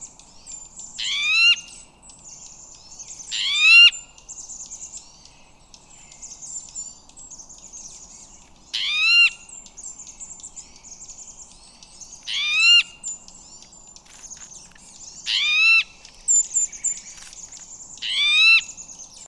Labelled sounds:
Spotted Towhee (Pipilo maculatus)
- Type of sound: call